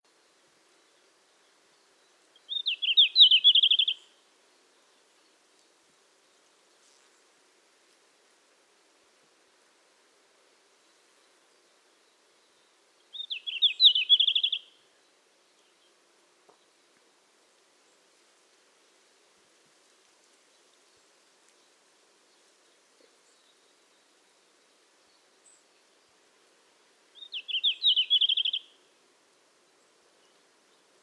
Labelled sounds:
Red-flanked Bluetail (Tarsiger cyanurus)
- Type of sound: song
- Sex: male
- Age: adult
- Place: Flatanger kommune, Trøndelag, Norway
- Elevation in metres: 200
- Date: 2020-07-02 12:15